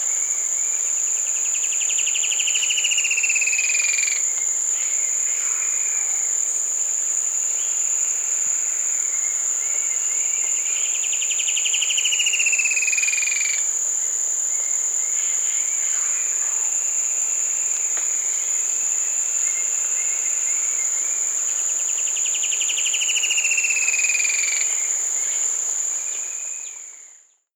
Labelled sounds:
Leaden Antwren (Myrmotherula assimilis)
- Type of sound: song
- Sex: male
- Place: Reserva Natural Palmarí, Rio Javarí, AM, Brazil
- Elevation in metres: 80
- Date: 2020-09-26 09:30